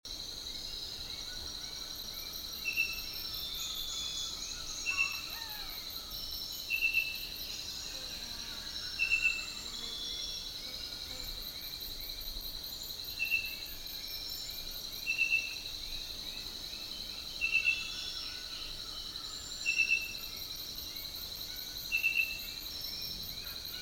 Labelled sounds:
Scaly-breasted Woodpecker (Celeus grammicus)
- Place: PNN Chiribiquete, mesay Alto, Colombia
- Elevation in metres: 350
- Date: 2000-01-01